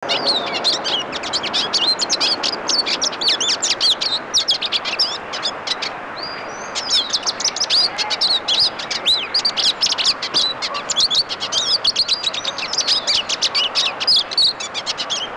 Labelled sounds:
Hooded Siskin (Spinus magellanicus)
- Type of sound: song
- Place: Cusco city, Peru
- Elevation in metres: 3300
- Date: 2007-10-28 09:30